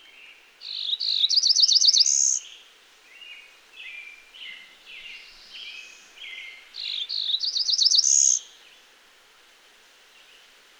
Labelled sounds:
Cerulean Warbler (Setophaga cerulea)
- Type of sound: song